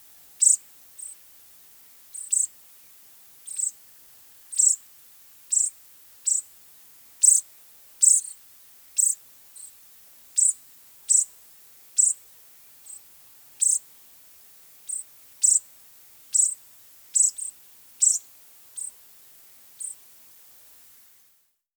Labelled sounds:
Grasshopper Sparrow (Ammodramus savannarum)
- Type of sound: begging call